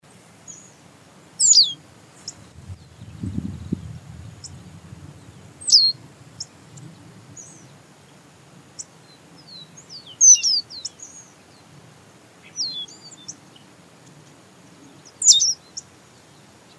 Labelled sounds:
Black-bellied Seedeater (Sporophila melanogaster)
- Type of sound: call
- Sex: male
- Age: juvenile
- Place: Urupema, Santa Catarina, Brazil
- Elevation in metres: 1400
- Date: 2013-01-10 07:45